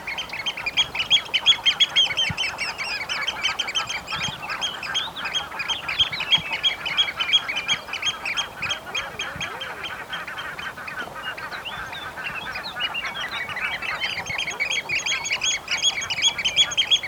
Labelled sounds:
Eurasian Oystercatcher (Haematopus ostralegus)
- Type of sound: display song